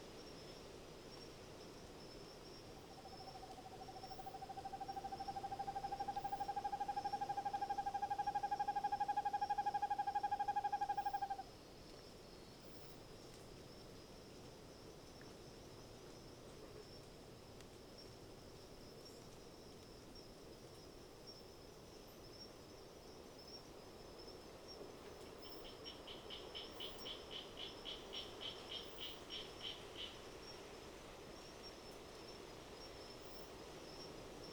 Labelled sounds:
Black-capped Screech Owl (Megascops atricapilla)
- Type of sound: song